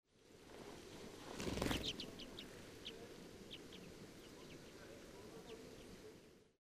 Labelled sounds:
Lesser Redpoll (Acanthis cabaret)
- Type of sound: call, flight call
- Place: Akcja Siemianowka Bird Ringing Station (near Siemianowka), Podlaskie Voivodeship, Poland
- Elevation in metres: 150
- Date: 2020-11-12 14:00
- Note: 2 birds released after ringing